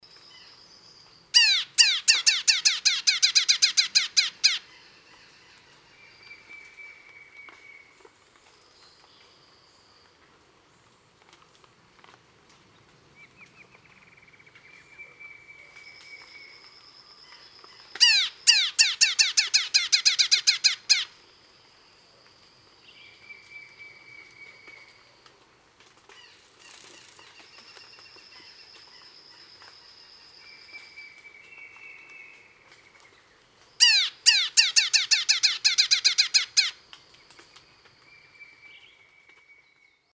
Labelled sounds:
Grey-hooded Flycatcher (Mionectes rufiventris)
- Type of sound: song
- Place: Arujá, São Paulo, Brazil
- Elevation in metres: 700
- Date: 2001-10-12 09:40
- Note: Fazenda Jardim. Secondary humid forest. Other birds in this extended lek can be heard in the background